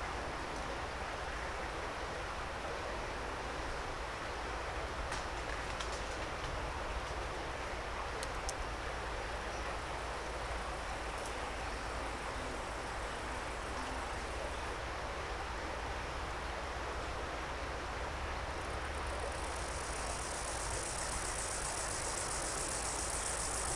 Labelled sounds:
Rufous Grasshopper (Gomphocerippus rufus)
- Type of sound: calling song